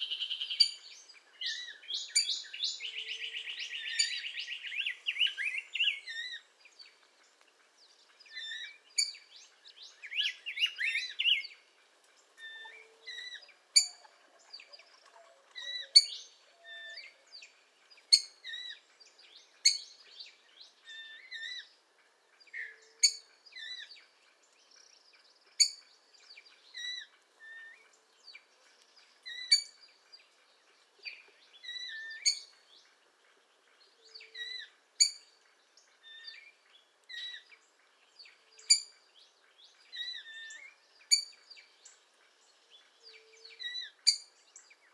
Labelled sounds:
Yellow Grosbeak (Pheucticus chrysopeplus)